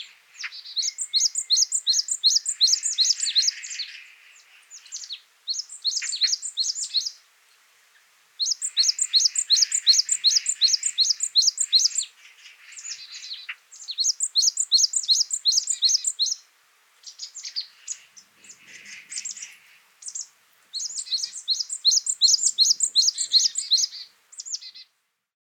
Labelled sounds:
Japanese Tit (Parus minor)
- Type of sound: song